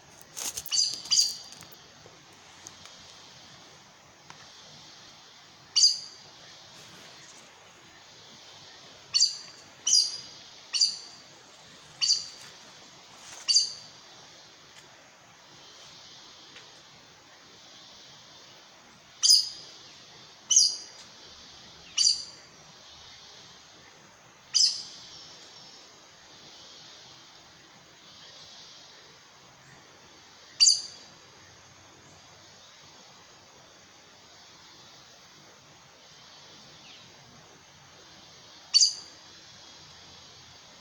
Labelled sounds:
Collared Aracari (Pteroglossus torquatus)
- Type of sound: song